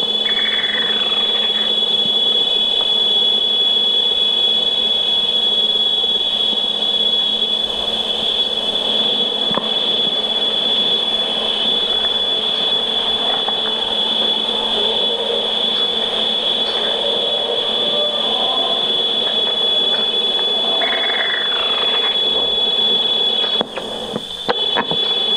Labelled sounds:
Rusty-winged Antwren (Herpsilochmus frater)
- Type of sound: song